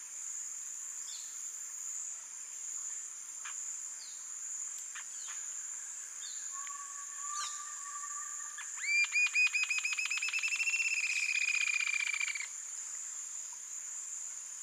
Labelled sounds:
Bluish-fronted Jacamar (Galbula cyanescens)
- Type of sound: song